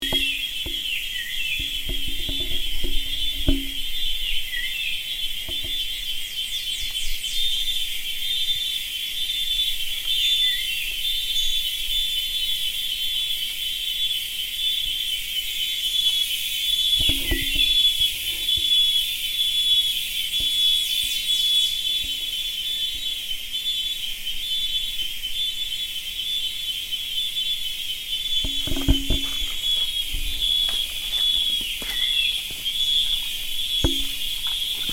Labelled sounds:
White-breasted Wood Wren (Henicorhina leucosticta)
- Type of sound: song
- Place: Sabanalarga, Antioquia, Colombia
- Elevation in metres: 1000
- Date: 2017-06-14 16:00